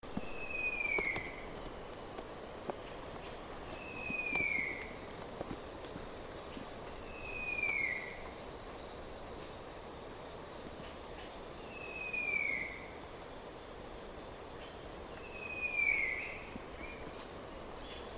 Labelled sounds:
Southern Shrikebill (Clytorhynchus pachycephaloides)
- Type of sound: alarm call, call
- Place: Blue River National Park, Yate, South Province, France
- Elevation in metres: 170
- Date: 2012-05-03 09:30
- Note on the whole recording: The mournful whistles. then the scolding call